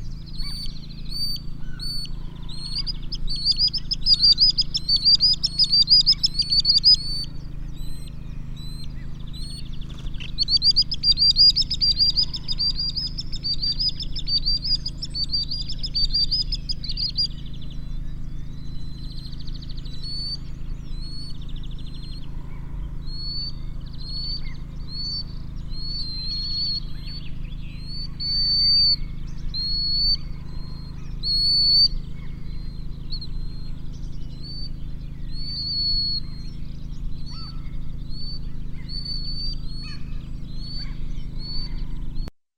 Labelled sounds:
Common Sandpiper (Actitis hypoleucos)